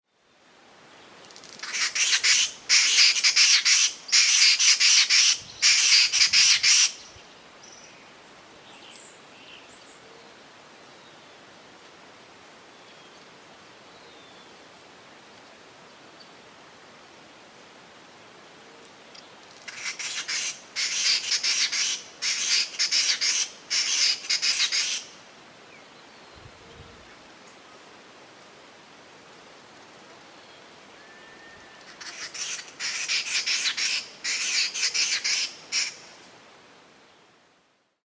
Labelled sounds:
Fasciated Wren (Campylorhynchus fasciatus)
- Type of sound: song
- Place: Reserva Natural La Ceiba (Zapotillo - Loja) Cabeza de Toro, Ecuador
- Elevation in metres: 460
- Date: 2014-02-11 07:30